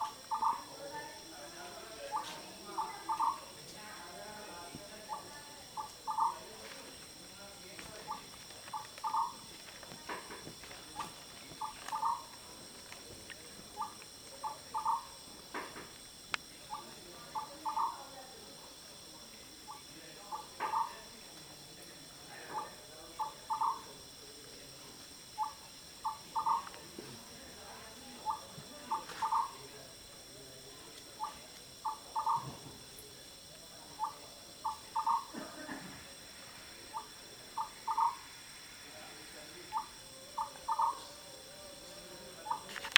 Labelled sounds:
Oriental Scops Owl (Otus sunia)
- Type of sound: call